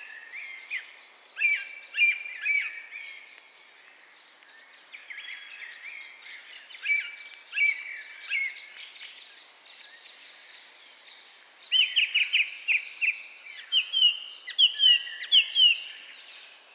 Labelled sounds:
Song Thrush (Turdus philomelos)
- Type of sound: song